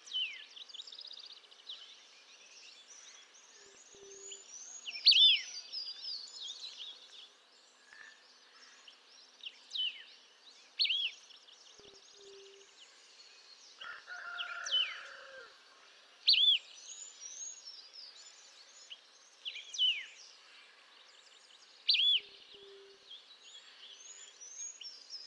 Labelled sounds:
Small-billed Elaenia (Elaenia parvirostris)